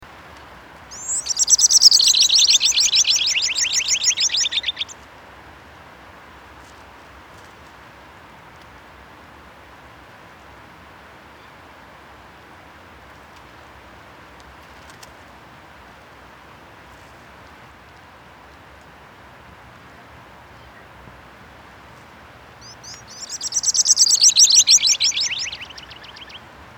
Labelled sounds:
Rufous-eared Brushfinch (Atlapetes rufigenis)
- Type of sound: call
- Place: Llanganuco Lakes, Huascaran National Park, Ancash, Peru
- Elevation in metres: 3650
- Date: 2009-01-23 09:40
- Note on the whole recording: pair excitement calls